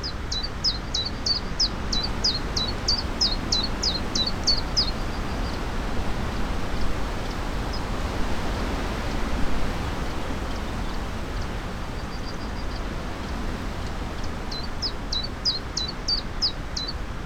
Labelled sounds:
Common Chiffchaff (Phylloscopus collybita)